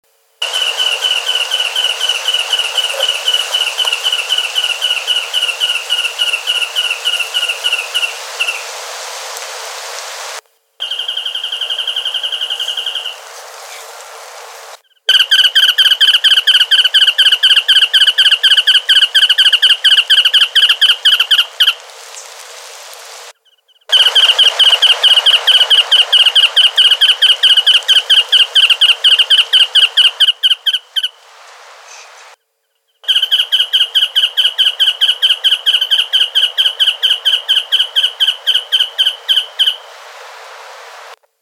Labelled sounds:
Chusquea Tapaculo (Scytalopus parkeri)
- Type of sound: song
- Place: Cajanuma, Loja, Ecuador
- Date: 1992-07-23
- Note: Five partial recordings. Sings very sporadically and irregularly. Recorded five years before its formal description!